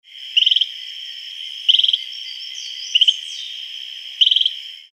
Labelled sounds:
Eared Pygmy Tyrant (Myiornis auricularis)
- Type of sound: song
- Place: Reserva Limoy, Alto Parana, Paraguay
- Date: 2000-09-11